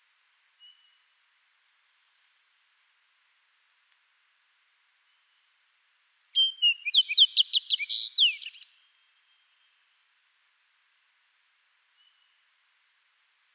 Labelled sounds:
Slate-colored Fox Sparrow (Passerella schistacea)
- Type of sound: song